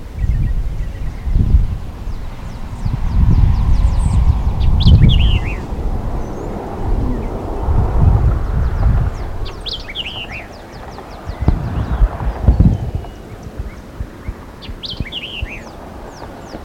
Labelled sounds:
White-eyed Vireo (Vireo griseus)
- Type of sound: song